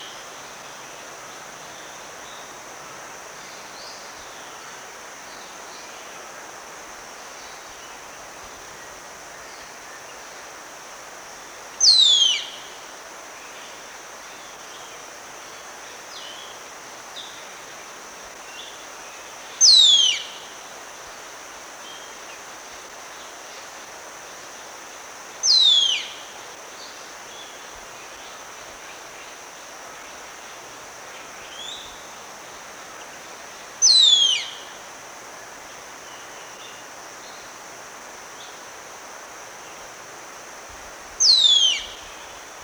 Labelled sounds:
Dusky Broadbill (Corydon sumatranus)
- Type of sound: song